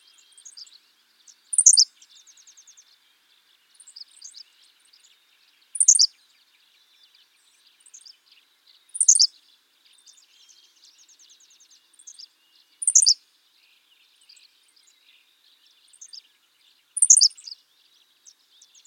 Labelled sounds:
Henslow's Sparrow (Centronyx henslowii)
- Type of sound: song